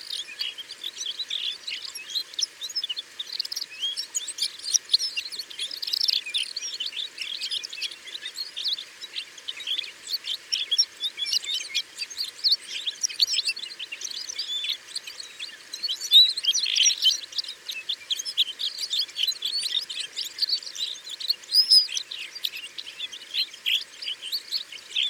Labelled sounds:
Red Crossbill (Loxia curvirostra)
- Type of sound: song